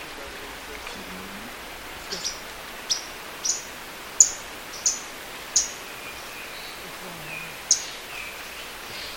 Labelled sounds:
Pale-billed Flowerpecker (Dicaeum erythrorhynchos)
- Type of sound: call
- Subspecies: erythrorhynchos
- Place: Tansa, Thane, Maharashtra, India
- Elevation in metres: 90
- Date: 2016-01-23 08:00